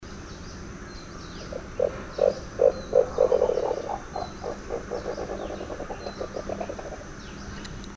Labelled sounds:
Dusky Eagle-Owl (Bubo coromandus)
- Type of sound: call
- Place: Shreenagar Rural, Bharatpur, Rajasthan, India
- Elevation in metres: 180
- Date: 2014-12-15 17:30